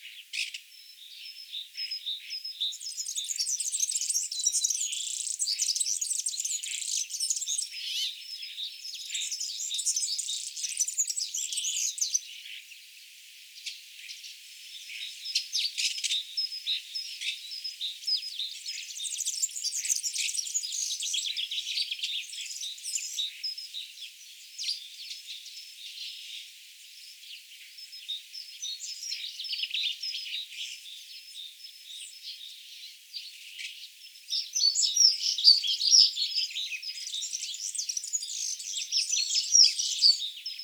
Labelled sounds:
European Serin (Serinus serinus)
- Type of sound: song